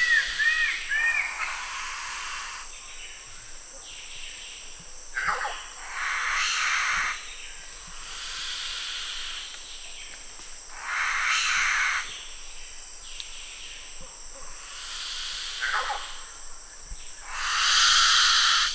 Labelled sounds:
Tan-capped Catbird (Ailuroedus geislerorum)
- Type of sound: song
- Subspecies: geislerorum
- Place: Nimbokrang, Papua, New Guinea, Indonesia
- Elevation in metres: 120
- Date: 2009-07-08 10:00